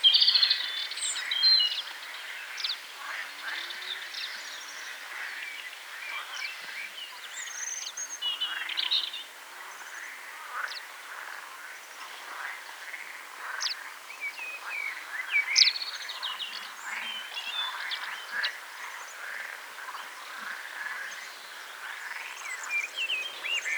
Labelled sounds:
Tawny Pipit (Anthus campestris)